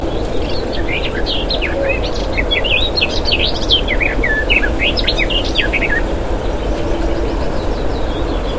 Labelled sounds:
Garden Warbler (Sylvia borin)
- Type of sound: song
- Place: Oostvoornse Meer, Oostvoorne, Zuid-Holland, Netherlands
- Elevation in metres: 0
- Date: 2011-05-01 9:00